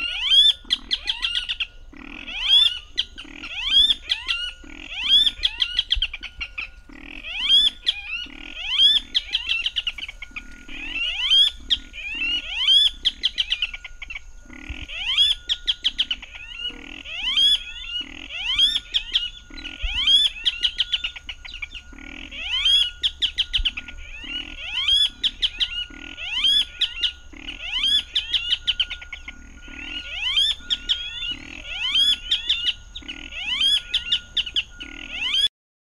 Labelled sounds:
Blackish Rail (Pardirallus nigricans)